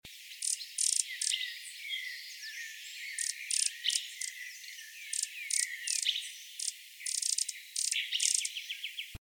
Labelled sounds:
Sapphire-spangled Emerald (Chionomesa lactea)
- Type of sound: song
- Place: São josé dos Campos/SP, Brazil
- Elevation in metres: 700
- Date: 2010-10-09 10:00